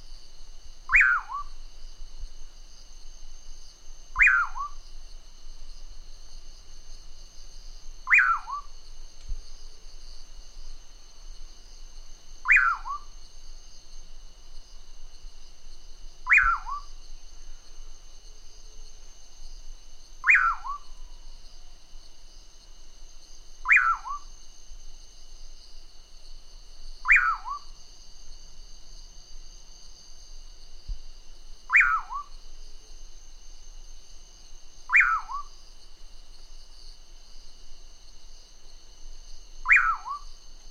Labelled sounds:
Pauraque (Nyctidromus albicollis)
- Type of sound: song